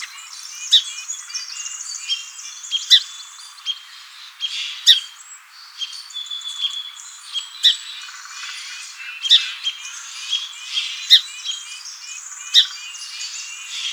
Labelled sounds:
Song Sparrow (Melospiza melodia)
- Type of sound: call
- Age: adult
- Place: Thornton Creek Ravine, Seattle, King County, Washington, United States
- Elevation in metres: 60
- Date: 2020-04-19 06:16
- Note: Bird darting in and out of undergrowth and rotted and fallen logs in a wooded ravine